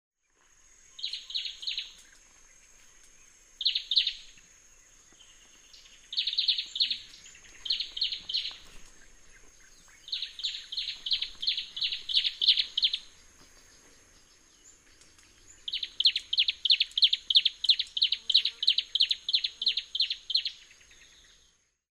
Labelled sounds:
Mountain Masked Apalis (Apalis personata)